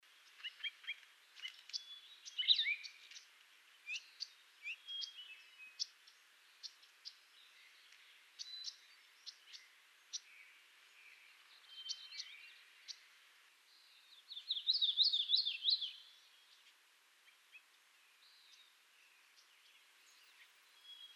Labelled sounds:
Hepatic Tanager (Piranga hepatica)
- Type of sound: call
- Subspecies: hepatica
- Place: Cave Creek Canyon, Middle Fork, Chiricahua Mountains, Cochise County, Arizona, United States
- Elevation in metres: 1600
- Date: 2015-05-18 06:02
- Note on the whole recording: male and female calling while foraging, including soft contact notes like wenh and tip notes, perched and, at 1:07, in flight, and regular chup notes from high in pines